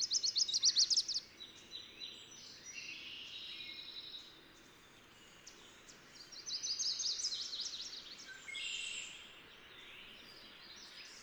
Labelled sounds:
Wilson's Warbler (Cardellina pusilla)